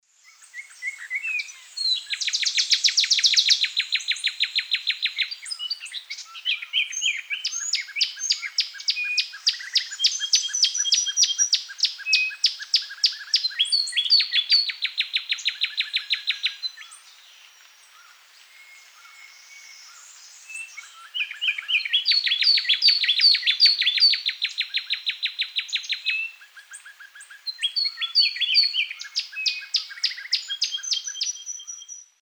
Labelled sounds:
Sepia-brown Wren (Cinnycerthia olivascens)
- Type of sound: duet
- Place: Napo: 'Cabañas San Isidro', 1-2 km SW Cosanga, Ecuador
- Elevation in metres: 2000